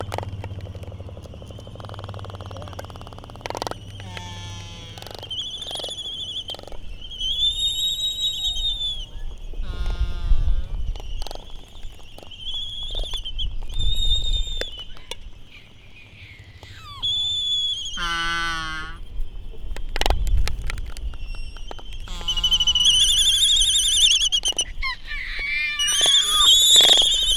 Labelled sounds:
Laysan Albatross (Phoebastria immutabilis)
- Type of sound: call
- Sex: female, male
- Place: Sand Island, Midway Atoll, United States
- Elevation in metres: 10
- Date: 2012-03-16 18:45
- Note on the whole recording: Laysan albatross soundscape ... not filtered ... pair of open lavalier mics ... pair dancing ... windblast ... traffic